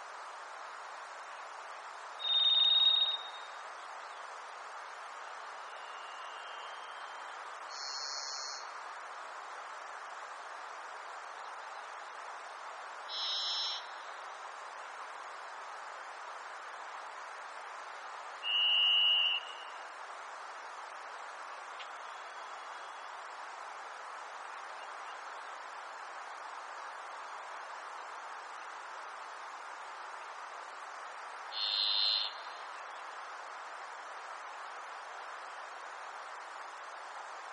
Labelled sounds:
Varied Thrush (Ixoreus naevius)
- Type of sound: song